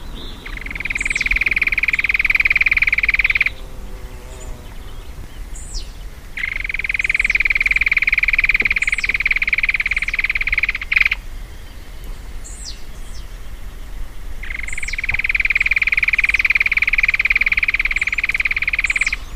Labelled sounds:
Rusty-backed Antwren (Formicivora rufa)
- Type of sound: alarm call
- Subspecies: rufa
- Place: Estrada da Geladeira, Chapada dos Guimarães, Mato Grosso, Brazil
- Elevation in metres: 700
- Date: 2013-11-28 8:00